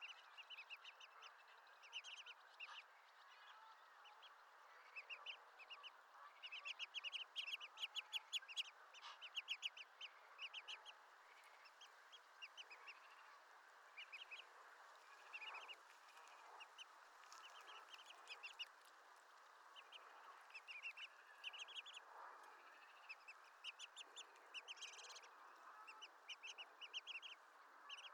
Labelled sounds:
Egyptian Goose (Alopochen aegyptiaca)